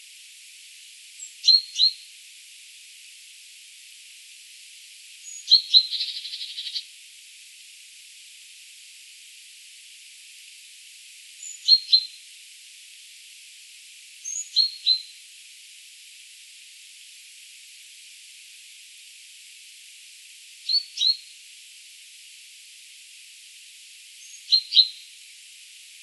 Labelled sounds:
Great Tit (Parus major)
- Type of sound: call